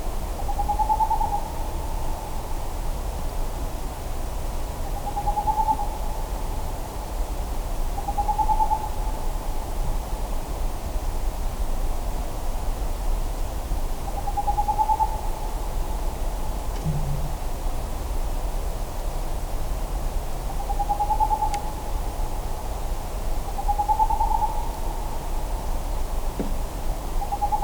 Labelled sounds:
Boreal Owl (Aegolius funereus)
- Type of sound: song